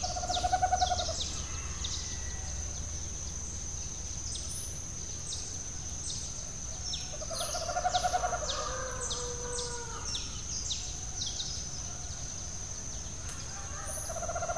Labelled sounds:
Tropical Screech Owl (Megascops choliba)
- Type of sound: song